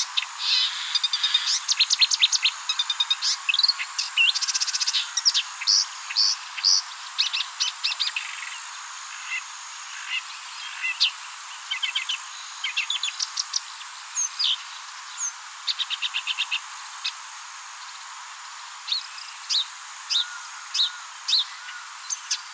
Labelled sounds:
Marsh Warbler (Acrocephalus palustris)
- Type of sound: song